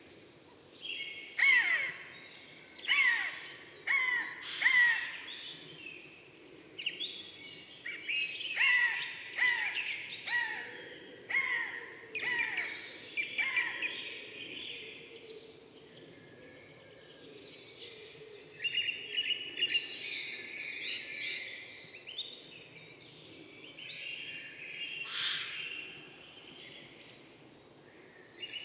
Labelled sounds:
Eurasian Jay (Garrulus glandarius)
- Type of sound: call, imitation, song
- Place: Grande-Rivière Château, Jura, Bourgogne-Franche-Comté, France
- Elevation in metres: 1100
- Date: 2021-04-05 07:00